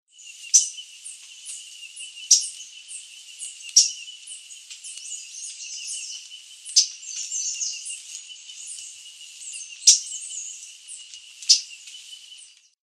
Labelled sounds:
Grey-headed Warbler (Myiothlypis griseiceps)
- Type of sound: call
- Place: Cerro Negro, Monagas, Venezuela
- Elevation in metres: 1200
- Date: 1994-08-07
- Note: ID certainty 100%. (Archiv. tape 9 side B track 1 seq. A)